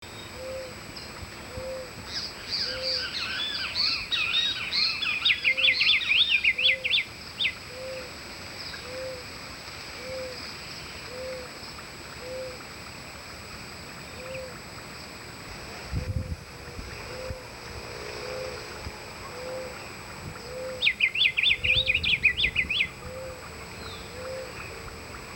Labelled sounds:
Diademed Tanager (Stephanophorus diadematus)
- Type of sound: song
- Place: near Arroio Santa Bárbara - Pelotas, Rio Grande do Sul, Brazil
- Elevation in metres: 0
- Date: 2007-10-03 11:30